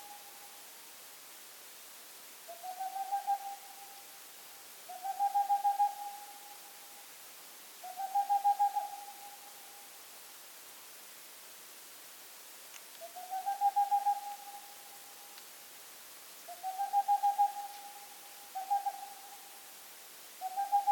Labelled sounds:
Boreal Owl (Aegolius funereus)
- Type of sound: song